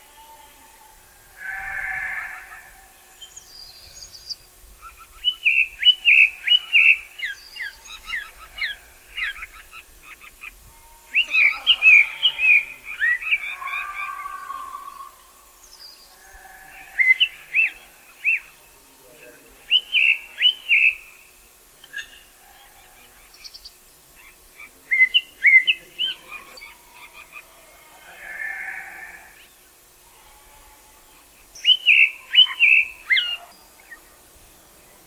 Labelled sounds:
Kessler's Thrush (Turdus kessleri)
- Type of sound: song